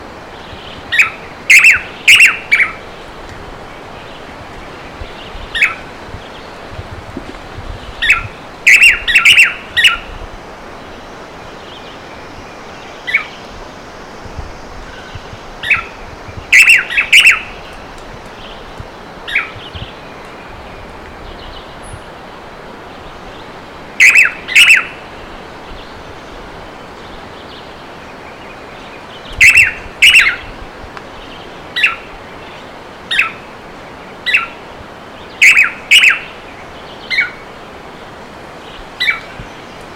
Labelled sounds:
Blue Manakin (Chiroxiphia caudata)
- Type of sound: song
- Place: Paraty, Rio de Janeiro, Brazil
- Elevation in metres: 1100
- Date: 2016-12-19 07:00